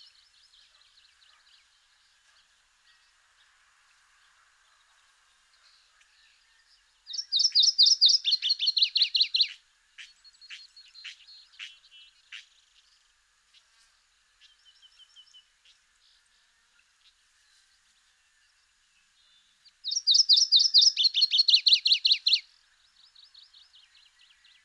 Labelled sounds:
Black-polled Yellowthroat (Geothlypis speciosa)
- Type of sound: song